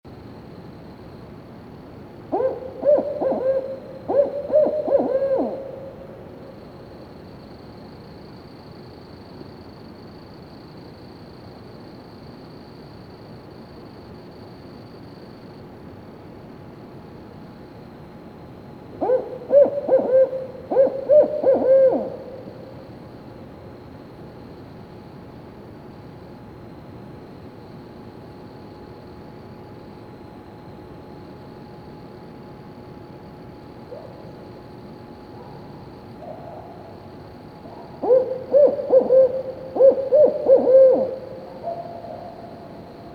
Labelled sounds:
Barred Owl (Strix varia)
- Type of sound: call
- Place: Gallant, Etowah County, Alabama, United States
- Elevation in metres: 200
- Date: 2019-06-05 15:00